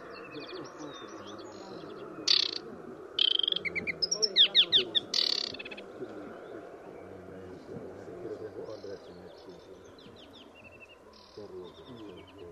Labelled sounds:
Aquatic Warbler (Acrocephalus paludicola)
- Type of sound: song